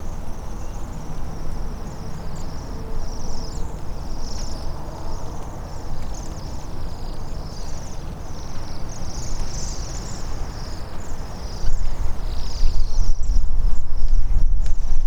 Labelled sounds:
Bohemian Waxwing (Bombycilla garrulus)
- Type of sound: call
- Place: Stonington Peninsula, Garth Point Lane (near Rapid River), Delta County, Michigan, United States
- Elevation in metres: 180
- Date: 2022-12-13 12:30